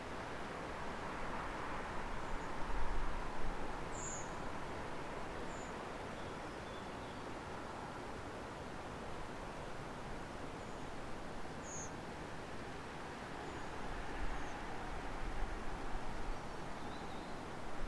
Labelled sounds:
Redwing (Turdus iliacus)
- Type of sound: nocturnal flight call
- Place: Great Britain (near London), Greater London, England, United Kingdom
- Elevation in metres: 70
- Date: 2021-03-17 20:48